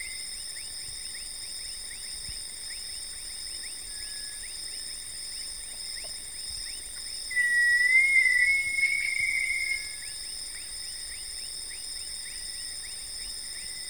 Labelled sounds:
Little Tinamou (Crypturellus soui)
- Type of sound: song